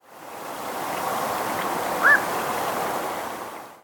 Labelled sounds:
Black-crowned Night Heron (Nycticorax nycticorax)
- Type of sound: flight call, nocturnal flightcall
- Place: Hägendorf, Olten, Solothurn, Switzerland
- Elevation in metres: 500
- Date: 2016-04-06 23:29